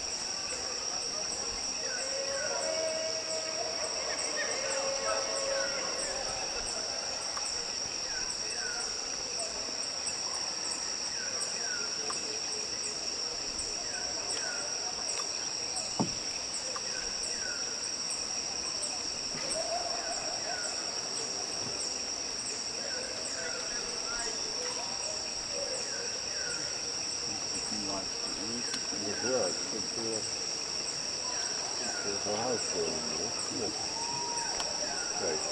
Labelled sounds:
Olive Long-tailed Cuckoo (Cercococcyx olivinus)
- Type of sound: call